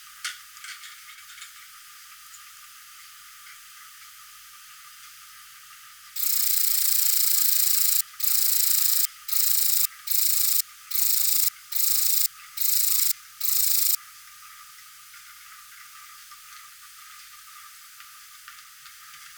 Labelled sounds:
Gavrogo Bush-cricket (Rhacocleis crypta)
- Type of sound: calling song